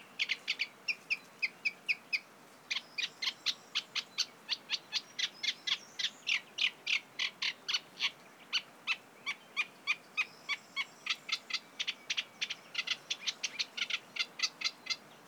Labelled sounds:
Eurasian Reed Warbler (Acrocephalus scirpaceus)
- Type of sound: song